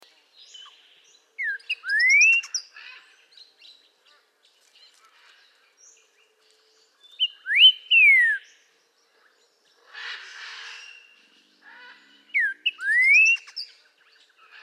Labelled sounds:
Cinnamon-bellied Saltator (Saltator grandis)
- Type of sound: call, duet, song
- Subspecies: vigorsii
- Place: Panuco Road, Sinaloa, Mexico
- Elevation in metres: 600
- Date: 2019-04-22 08:23
- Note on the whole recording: what I think is male song becoming a duet with the high chatters of the females; the pair started out close, moved back, then returned with more calls and just the chatter, then more duet; some loud magpie-jays for a while; some very good, loud, clean parts